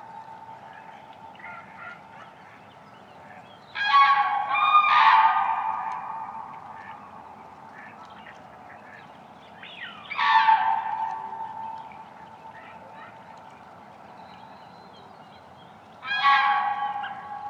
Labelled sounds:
Common Crane (Grus grus)
- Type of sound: song